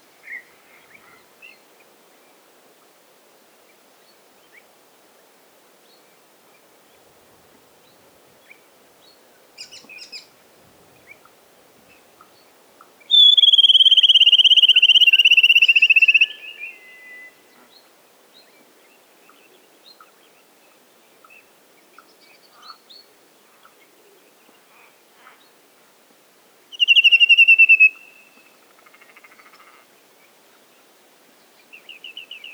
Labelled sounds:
Rufous Songlark (Cincloramphus mathewsi)
- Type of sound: song